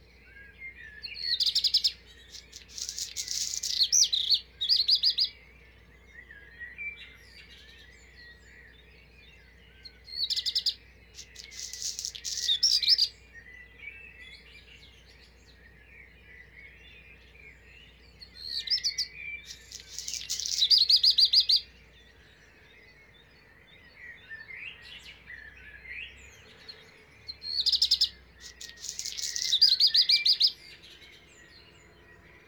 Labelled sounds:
Black Redstart (Phoenicurus ochruros)
- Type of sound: song